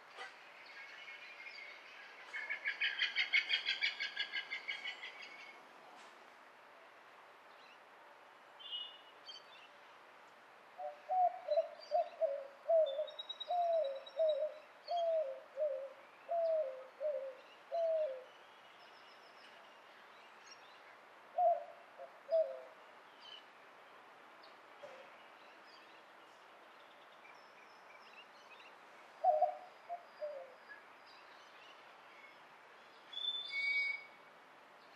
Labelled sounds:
White-winged Dove (Zenaida asiatica)
- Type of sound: song